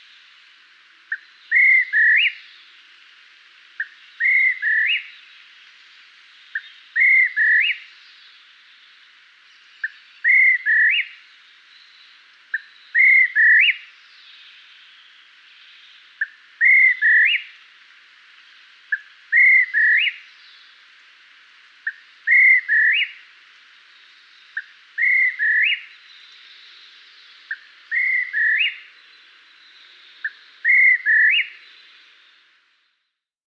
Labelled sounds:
Dusky Nightjar (Antrostomus saturatus)
- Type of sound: song